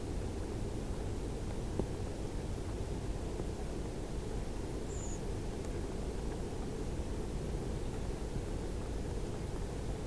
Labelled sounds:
Redwing (Turdus iliacus)
- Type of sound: nocturnal flight call
- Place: Nieuwvliet, Sluis, Zeeland, Netherlands
- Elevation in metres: 0
- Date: 2021-10-23 01:26